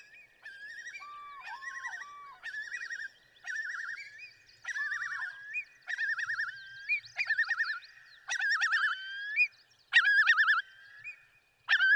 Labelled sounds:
Eurasian Curlew (Numenius arquata)